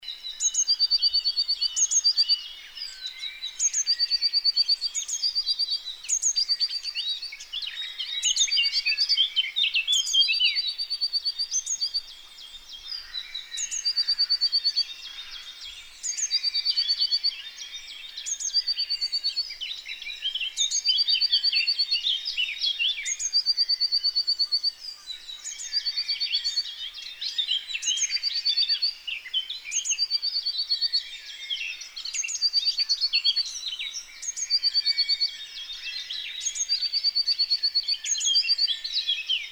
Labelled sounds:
Eurasian Blue Tit (Cyanistes caeruleus)
- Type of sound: call, song, at 3.40 high pitched calls during mating
- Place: Northaw, Herts, United Kingdom
- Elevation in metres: 120
- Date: 2016-05-02 05:18